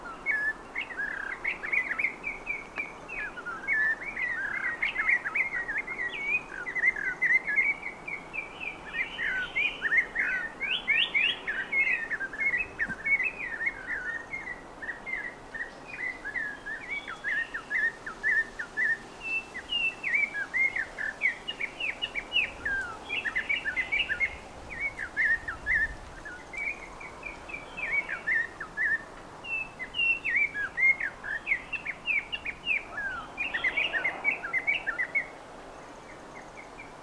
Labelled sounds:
Snowy-crowned Robin-Chat (Cossypha niveicapilla)
- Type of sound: song
- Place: Dangme West, Greater Accra Region, Ghana
- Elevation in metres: 240
- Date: 2018-02-02 09:00